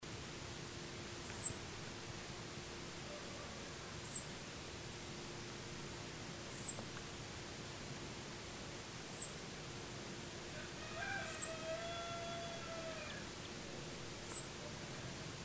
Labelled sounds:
Cirl Bunting (Emberiza cirlus)
- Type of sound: call
- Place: La Grande Bougreliére, Pays de la Loire, France
- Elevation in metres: 100
- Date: 2010-07-25 10:35
- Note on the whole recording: Same bird as previous recording